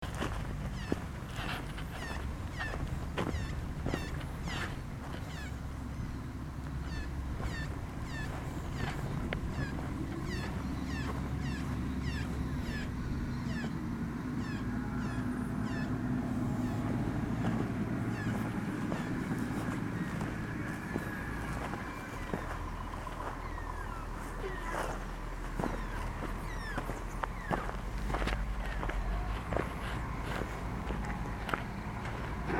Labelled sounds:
Spotted Nutcracker (Nucifraga caryocatactes)
- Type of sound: call
- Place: Khonuu, Momskiy Natsional'nyy Ulus, Respublika Sakha (Yakutiya), Russian Federation
- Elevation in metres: 200
- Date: 2021-07-23 09:00